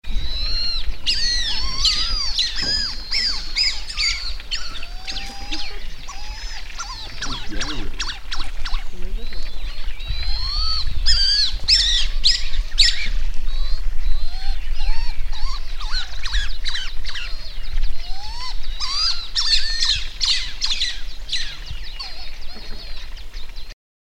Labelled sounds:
Blood Pheasant (Ithaginis cruentus)
- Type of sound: call
- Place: Below Chelela, Paro, Bhutan
- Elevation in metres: 3400
- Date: 2010-01-05